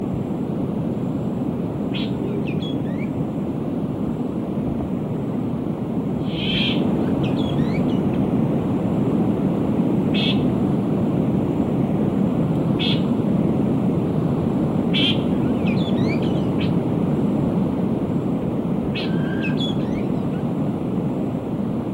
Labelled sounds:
Mangrove Robin (Peneothello pulverulenta)
- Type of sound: song
- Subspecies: pulverulenta
- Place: Waropen Atas, Papua, Indonesia
- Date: 2007-05-15 09:50